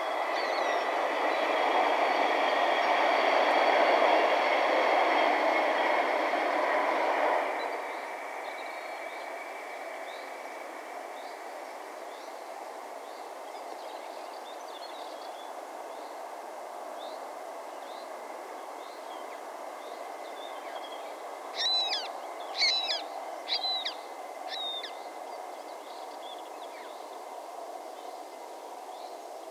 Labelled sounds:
Montagu's Harrier (Circus pygargus)
- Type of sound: call